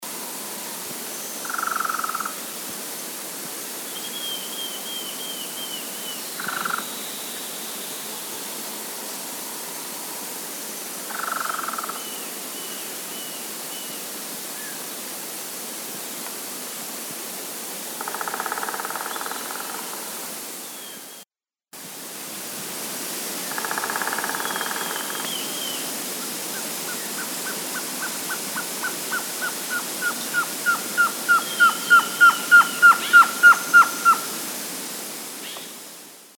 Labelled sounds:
Surucua Trogon (Trogon surrucura)
- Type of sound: call, song
- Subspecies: surrucura
- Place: Intervales State Park. Residential area, Brazil
- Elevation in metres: 830
- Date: 1997-08-20 06:59
- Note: Caminho dos Lagos. Secondary montane forest. Male